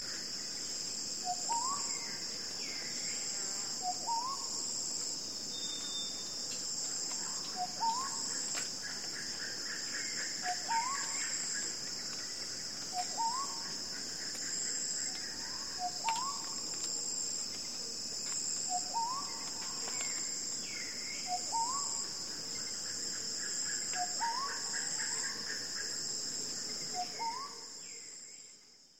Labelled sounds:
Western Oriole (Oriolus brachyrynchus)
- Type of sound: song
- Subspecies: brachyrynchus
- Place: Parc National du Banco, Ivory Coast
- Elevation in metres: 30
- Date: 2019-12-17 09:00